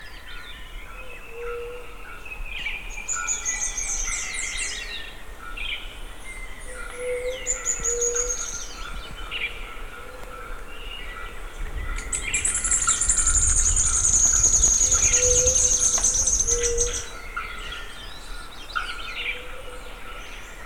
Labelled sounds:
Crested Spinetail (Cranioleuca subcristata)
- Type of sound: song
- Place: Serrania de San Luis, Falcon 1000 -, Venezuela
- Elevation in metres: 1600
- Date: 1995-04-30 08:30